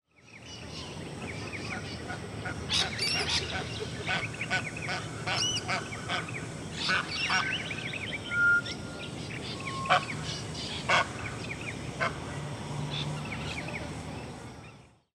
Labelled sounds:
Australian White Ibis (Threskiornis molucca)
- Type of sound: flight call
- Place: Boonooroo, Fraser Coast Regional, Queensland, Australia
- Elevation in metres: 0
- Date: 2022-02-15 08:00